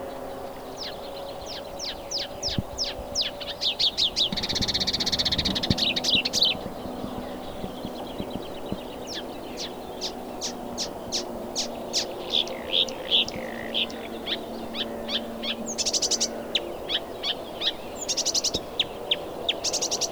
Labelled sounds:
Marsh Warbler (Acrocephalus palustris)
- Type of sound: song